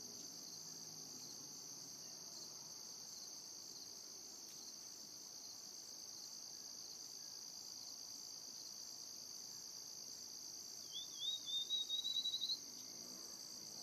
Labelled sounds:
Field Sparrow (Spizella pusilla)
- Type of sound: song